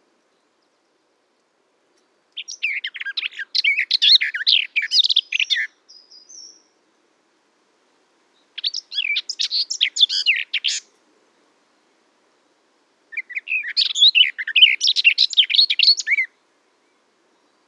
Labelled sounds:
Garden Warbler (Sylvia borin)
- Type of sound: song